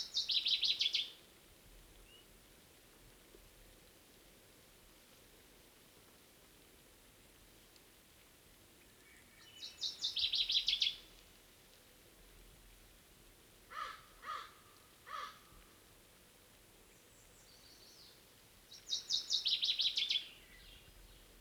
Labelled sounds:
Northern Waterthrush (Parkesia noveboracensis)
- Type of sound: song